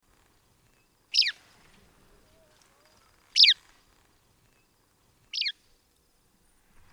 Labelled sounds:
Tawny Pipit (Anthus campestris)
- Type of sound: call
- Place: Aledeghe WIldlife Reserve, Ethiopia
- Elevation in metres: 800
- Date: 2014-12-23 08:20
- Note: calls from a bird flushing at close range off of an open, overgrazed plain